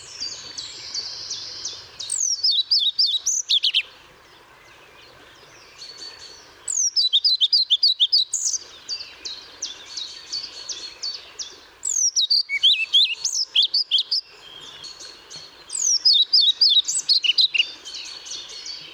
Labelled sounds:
European Pied Flycatcher (Ficedula hypoleuca)
- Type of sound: song